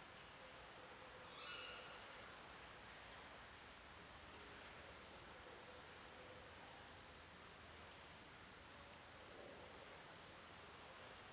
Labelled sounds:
Tawny Owl (Strix aluco)